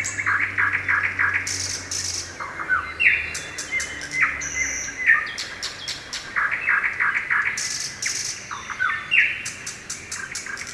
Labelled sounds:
Thrush Nightingale (Luscinia luscinia)
- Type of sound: song